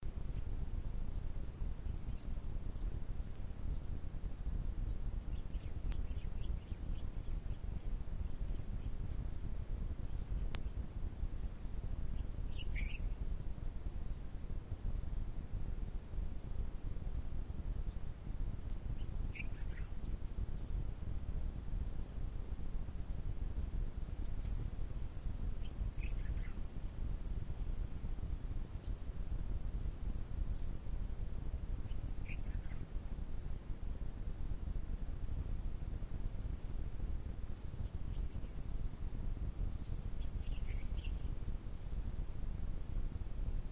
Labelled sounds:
Dark-capped Bulbul (Pycnonotus tricolor)
- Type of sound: song
- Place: Cresta Lodge Harare, Zimbabwe
- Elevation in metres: 1500
- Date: 2014-04-13 11:00